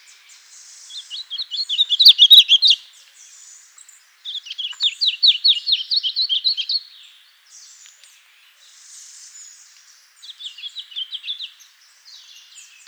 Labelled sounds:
Painted Whitestart (Myioborus pictus)
- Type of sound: song